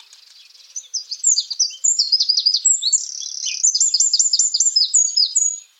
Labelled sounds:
Eurasian Wren (Troglodytes troglodytes)
- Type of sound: song
- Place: Augan, Morbihan, Bretagne, France
- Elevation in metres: 90
- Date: 2020-03-29 08:00